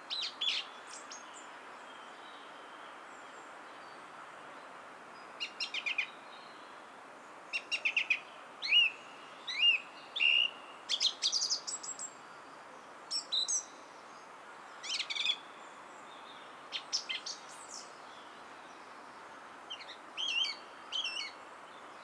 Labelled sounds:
Song Thrush (Turdus philomelos)
- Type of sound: song